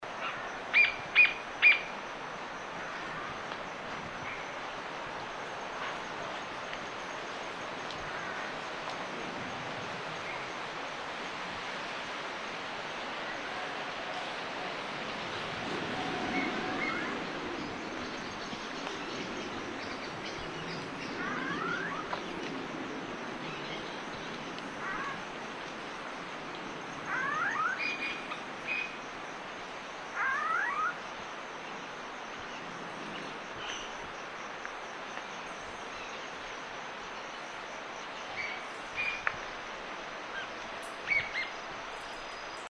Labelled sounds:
Rufous-tailed Jacamar (Galbula ruficauda)
- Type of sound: call
- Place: Parque Natural Municipal de Nova Iguaçu, Brazil
- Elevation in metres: 200
- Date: 2009-04-05 07:30